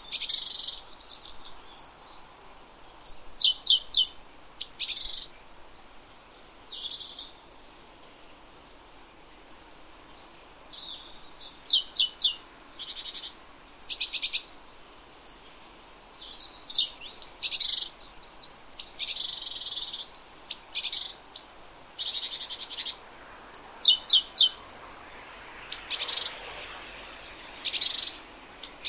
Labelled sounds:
Great Tit (Parus major)
- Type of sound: call